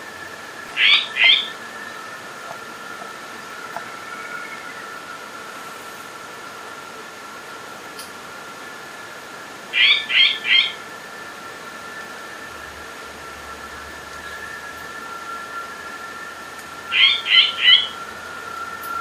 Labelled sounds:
Pale-bellied Tyrant-Manakin (Neopelma pallescens)
- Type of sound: call
- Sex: female
- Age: adult
- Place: Reserva Biológica de Pedra Talhada, Quebrangulo, Alagoas, Brazil
- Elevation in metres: 600
- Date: 2022-01-10 9:25